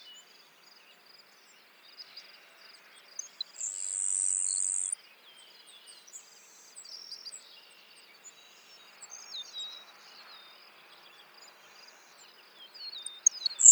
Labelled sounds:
Grasshopper Sparrow (Ammodramus savannarum)
- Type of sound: song